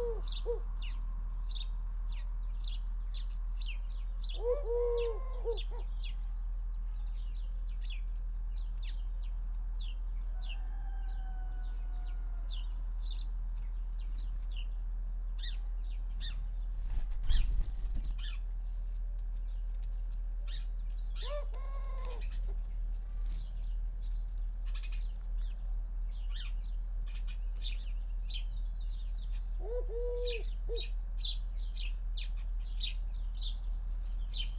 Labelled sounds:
Eurasian Collared Dove (Streptopelia decaocto)